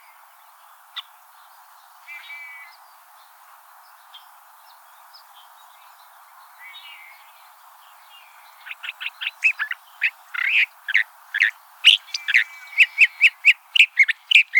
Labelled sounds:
California Thrasher (Toxostoma redivivum)
- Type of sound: song